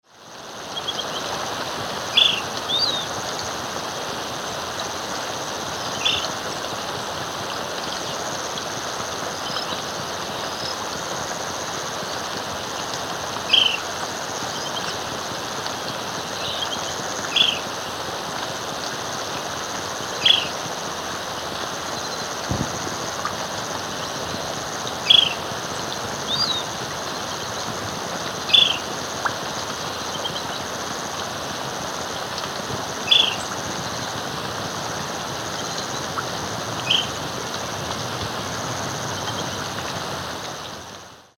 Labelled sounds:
Short-crested Flycatcher (Myiarchus ferox)
- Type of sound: dawn song
- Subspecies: ferox
- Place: Morona-Santiago: e-slope Cord. de Cutucú: Uuntsuants, Ecuador
- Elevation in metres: 560
- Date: 2002-02-01 06:20